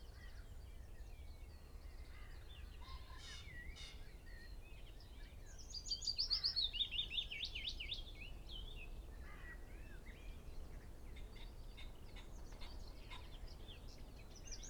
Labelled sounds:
Willow Warbler (Phylloscopus trochilus)
- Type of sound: song